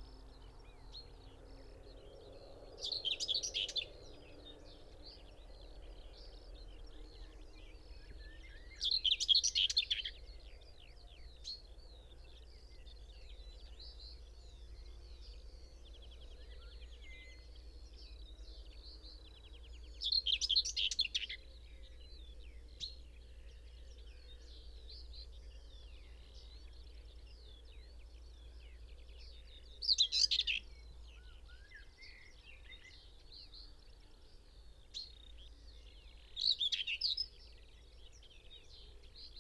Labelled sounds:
Common Whitethroat (Curruca communis)
- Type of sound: song